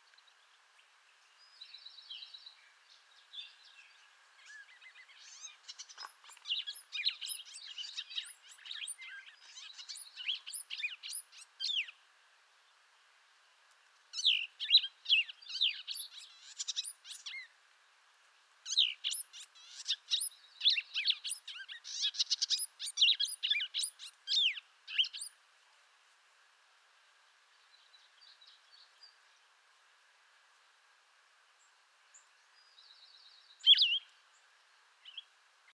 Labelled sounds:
Plumbeous Vireo (Vireo plumbeus)